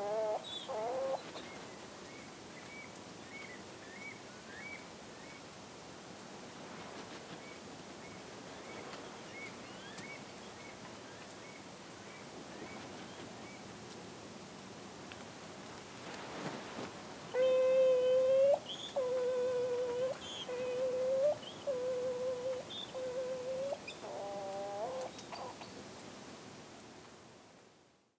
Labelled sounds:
Magenta Petrel (Pterodroma magentae)
- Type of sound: call, flight call
- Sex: female, male
- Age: adult
- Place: Sweetwater Conservation Covenant, Chatham Island, New Zealand
- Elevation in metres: 240
- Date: 2020-11-12 00:30
- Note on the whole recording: A male CI Taiko pursuing a female (the gruffer call) over the colony - a lot of courtship is done in the air, males circle round for hours calling & chase any females that appear. The Soft-plumage Petrel in the background at 0:03 is a vagrant bird that has spent two summers visiting this colony